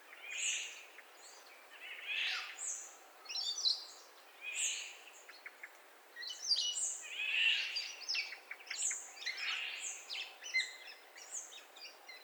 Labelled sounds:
Eurasian Golden Oriole (Oriolus oriolus)